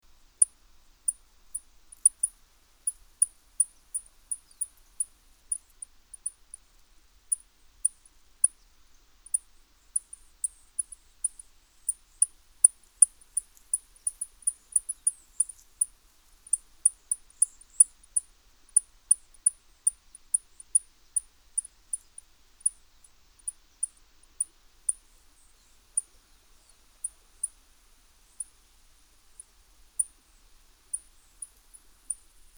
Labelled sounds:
Apurimac Brushfinch (Atlapetes forbesi)
- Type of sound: call
- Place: Soraypampa, Cuzco, Peru
- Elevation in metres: 3900
- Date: 2011-03-22 13:30
- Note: natural vocalizations from a pair of foraging birds